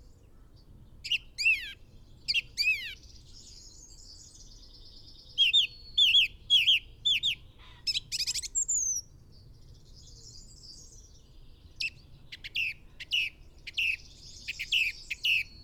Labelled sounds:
Song Thrush (Turdus philomelos)
- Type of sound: song